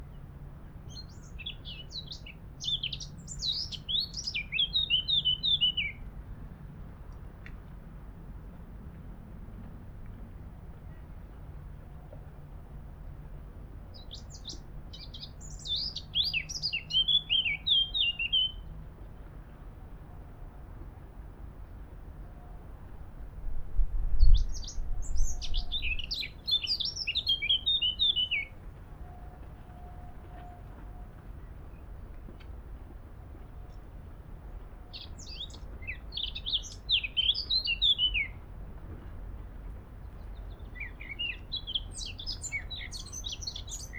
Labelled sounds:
Eurasian Blackcap (Sylvia atricapilla)
- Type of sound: song
- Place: Nago-torbole, Provincia di Trento, Trentino-Alto Adige, Italy
- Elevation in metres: 220
- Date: 2018-06-09 12:00